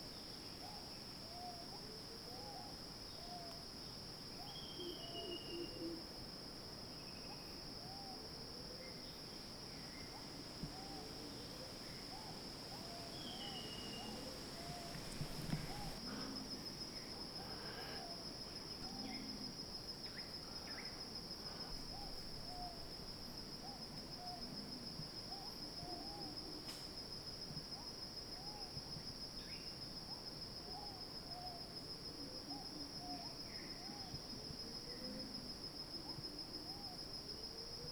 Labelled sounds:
Vanuatu Imperial Pigeon (Ducula bakeri)
- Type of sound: call